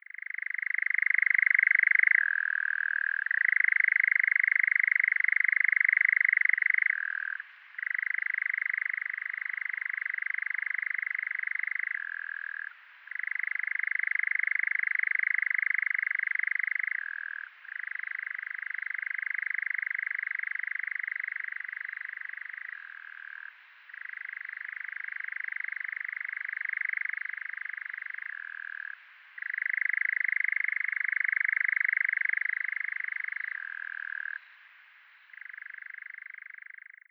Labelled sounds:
European Nightjar (Caprimulgus europaeus)
- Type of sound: song
- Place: Agos-Vidalos, Hautes-Pyrénées, Occitanie, France
- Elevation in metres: 550
- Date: 2017-07-11 01:42